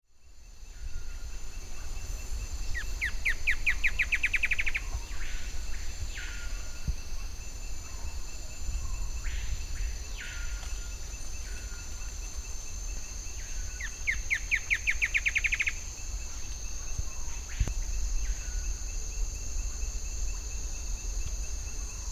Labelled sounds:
Dugand's Antwren (Herpsilochmus dugandi)
- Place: Explor Napo lodge (canopy walkway), Loreto, Peru
- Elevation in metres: 200
- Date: 2008-09-22 09:00